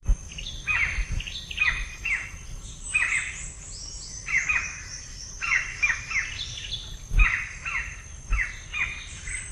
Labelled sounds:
White-bellied Woodpecker (Dryocopus javensis)
- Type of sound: call
- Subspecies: javensis
- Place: Panti Bird Sanctuary, Johor, Malaysia
- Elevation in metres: 10
- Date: 2010-07-11